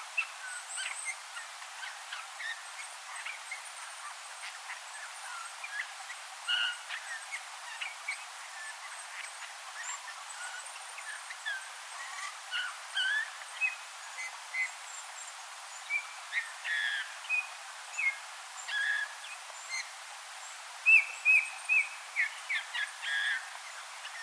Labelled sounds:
Eurasian Bullfinch (Pyrrhula pyrrhula)
- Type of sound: song